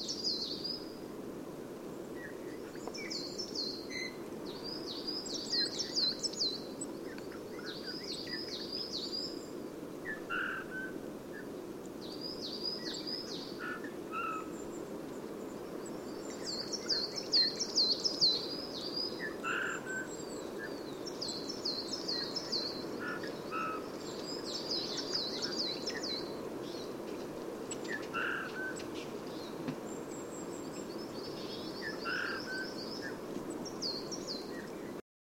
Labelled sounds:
Eurasian Bullfinch (Pyrrhula pyrrhula)